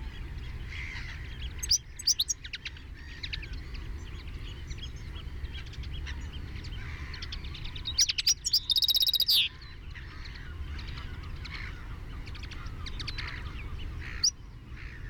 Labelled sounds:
Common Linnet (Linaria cannabina)